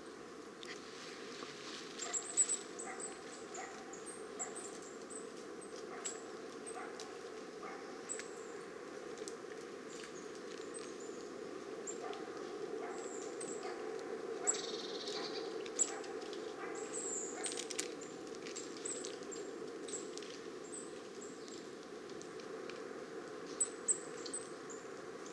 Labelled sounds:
Great Tit (Parus major)